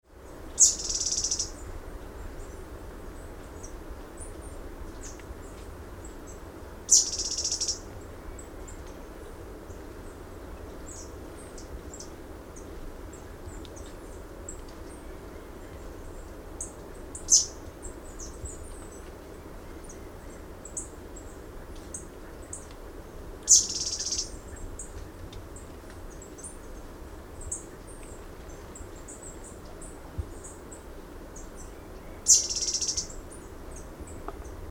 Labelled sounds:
Cinnamon Flycatcher (Pyrrhomyias cinnamomeus)
- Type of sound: call
- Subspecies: pyrrhopterus
- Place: Refugio del Tororoy, above Guayabetal, Cundinamarca, Colombia
- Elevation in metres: 2200
- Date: 2022-04-22 08:12